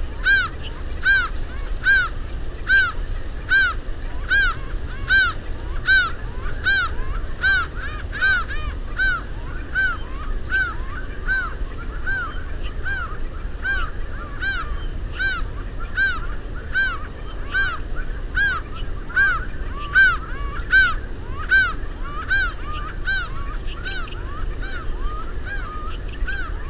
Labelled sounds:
Laughing Falcon (Herpetotheres cachinnans)
- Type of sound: song